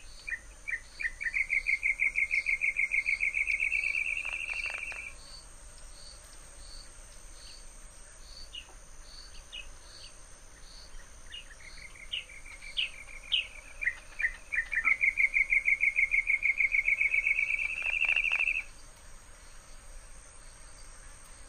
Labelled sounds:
White-winged Swamp Warbler (Bradypterus carpalis)
- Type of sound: song